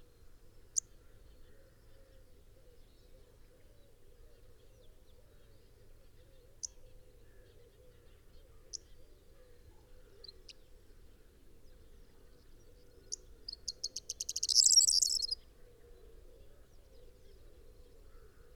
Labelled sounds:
Corn Bunting (Emberiza calandra)